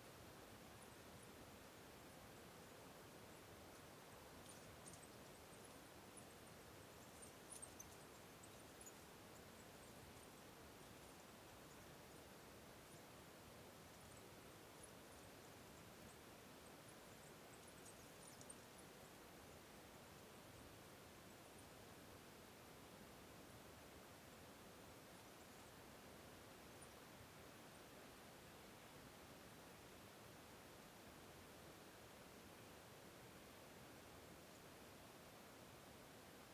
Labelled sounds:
Song Thrush (Turdus philomelos)